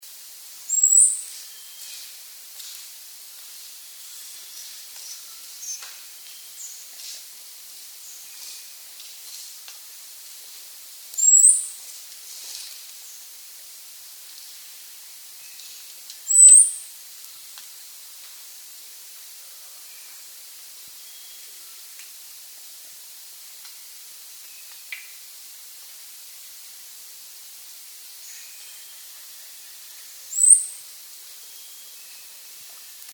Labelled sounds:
Golden-breasted Fruiteater (Pipreola aureopectus)
- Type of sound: call
- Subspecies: decora
- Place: RNA El Dorado, Sierra de Santa Marta, Magdalena, Colombia
- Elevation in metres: 2200
- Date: 2007-02-09 13:06